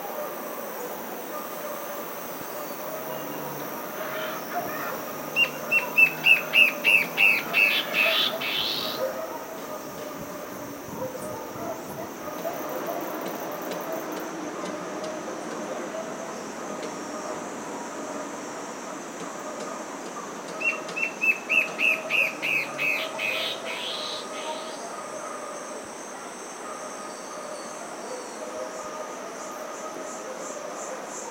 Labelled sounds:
Peruvian Warbling Antbird (Hypocnemis peruviana)
- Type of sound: song